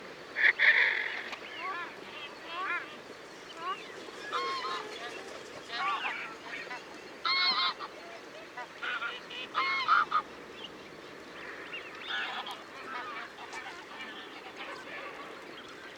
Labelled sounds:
Bar-headed Goose (Anser indicus)
- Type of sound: alarm call, flight call
- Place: Zavkhan, Uvs, Mongolia
- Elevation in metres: 1100
- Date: 2022-09-05 18:30